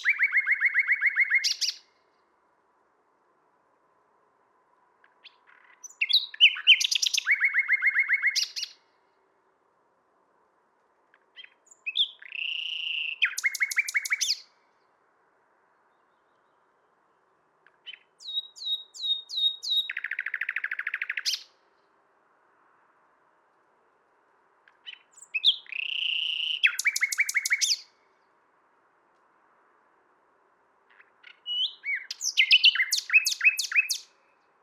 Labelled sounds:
Common Nightingale (Luscinia megarhynchos)
- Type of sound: song